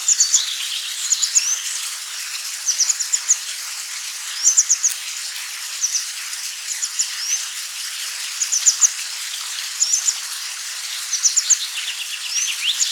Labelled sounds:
Grey Wagtail (Motacilla cinerea)